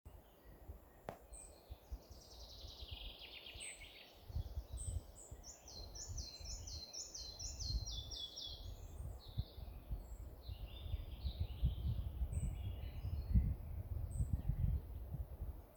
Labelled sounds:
Red-breasted Flycatcher (Ficedula parva)
- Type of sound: song
- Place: Brännebergsviken, Mellerud Municipality, Västra Götalands län, Sweden
- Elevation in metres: 70
- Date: 2019-05-30 06:00
- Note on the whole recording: 2:nd cycle male